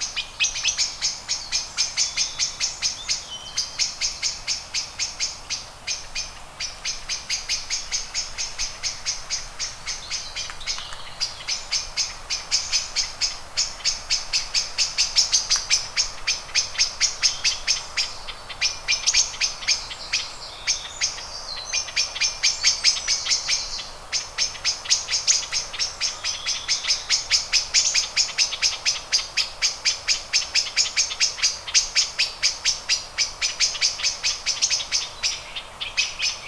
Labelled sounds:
Common Blackbird (Turdus merula)
- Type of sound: alarm call